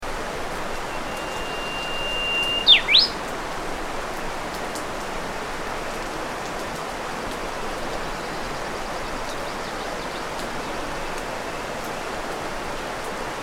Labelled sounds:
Brown-flanked Bush Warbler (Horornis fortipes)
- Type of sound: song
- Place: Foping Nature Reserve, Qinling Mountains, Shaanxi, China
- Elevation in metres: 1500
- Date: 2012-05-22 05:40